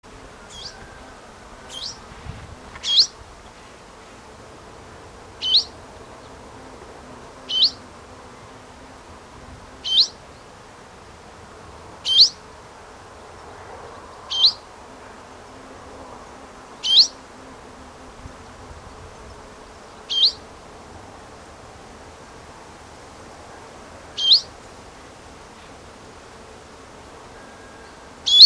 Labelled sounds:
Common Rosefinch (Carpodacus erythrinus)
- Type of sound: call
- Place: Kozlovskiy rayon, Chuvashia, Russian Federation
- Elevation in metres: 50
- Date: 2015-07-23 05:00